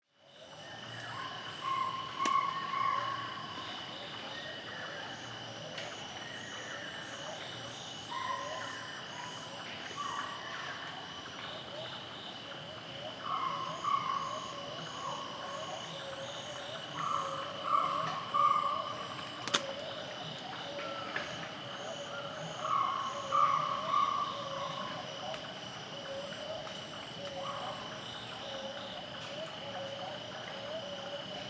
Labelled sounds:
Jungle Owlet (Glaucidium radiatum)
- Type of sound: song
- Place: Bardiya National Park, Bardiya, Lumbini Province, Nepal
- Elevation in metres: 170
- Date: 2023-02-27 05:00